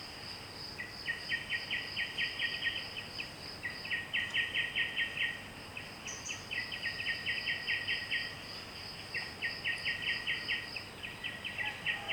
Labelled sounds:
Pin-striped Tit-Babbler (Mixornis gularis)
- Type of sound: song